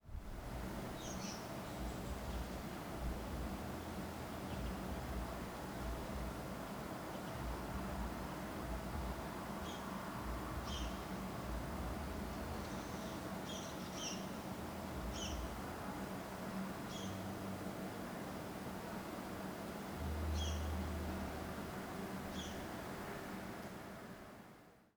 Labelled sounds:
House Sparrow (Passer domesticus)
- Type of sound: alarm call, call, flight call
- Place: Luz de Tavira (near Luz (Luz de Tavira)), Tavira, Faro, Portugal
- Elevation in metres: 40
- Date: 2023-08-09 01:30